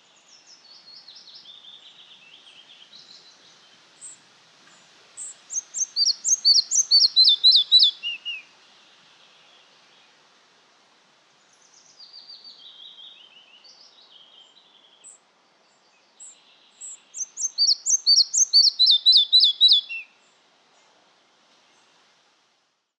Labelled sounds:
Red-breasted Flycatcher (Ficedula parva)
- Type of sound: song